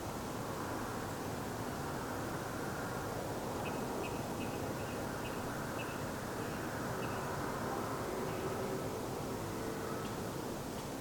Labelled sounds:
Water Rail (Rallus aquaticus)
- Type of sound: nocturnal flight call
- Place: Moeskroen, Henegouwen, Waals Gewest, Belgium
- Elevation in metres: 30
- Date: 2020-05-16 23:45